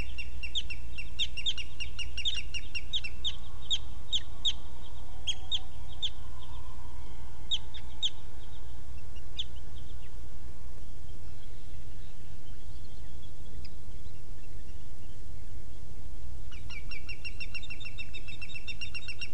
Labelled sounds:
Common Greenshank (Tringa nebularia)
- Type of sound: call